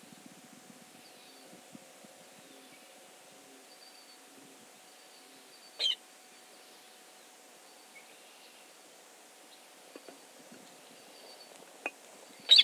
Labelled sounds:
Virginia Rail (Rallus limicola)
- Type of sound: call